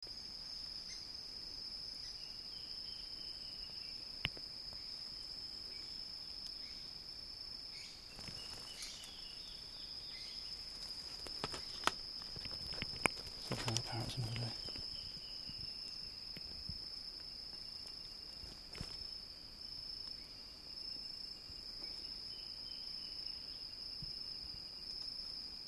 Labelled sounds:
Parker's Antbird (Cercomacroides parkeri)
- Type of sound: duet, song
- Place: Santa Cecilia, Serrania de San Lucas, Colombia
- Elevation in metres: 1550
- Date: 2010-01-07 07:30